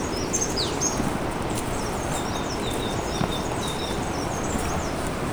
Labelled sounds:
Green-backed Tit (Parus monticolus)
- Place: Machhapuchchhre (near Dhampus), Kaski, Gandaki Province, Nepal
- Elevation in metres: 1700
- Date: 2023-11-29 14:30